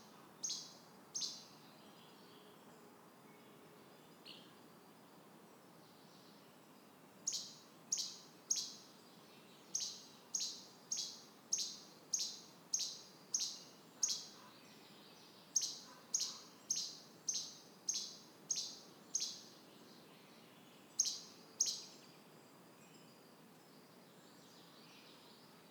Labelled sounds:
Least Flycatcher (Empidonax minimus)
- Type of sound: song